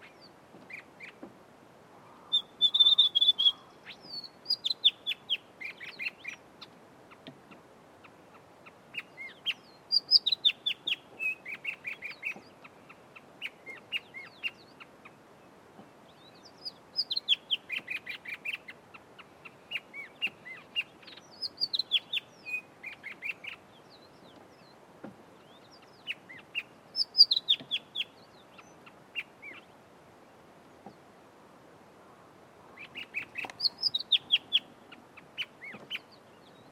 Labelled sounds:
Chestnut-vented Warbler (Curruca subcoerulea)
- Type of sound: song